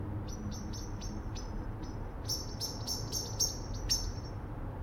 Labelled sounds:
Common Blackbird (Turdus merula)
- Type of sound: call
- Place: Châlons-en-Champagne, Marne, Grand Est, France
- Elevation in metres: 80
- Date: 2018-10-02 06:30